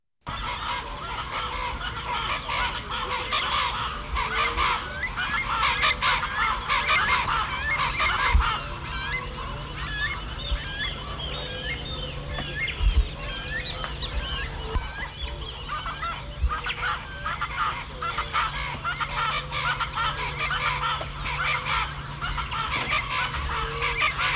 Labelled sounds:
Chestnut-winged Chachalaca (Ortalis garrula)
- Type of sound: song
- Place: Córdoba, Bolívar, Colombia
- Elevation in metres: 120
- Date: 1996-08-16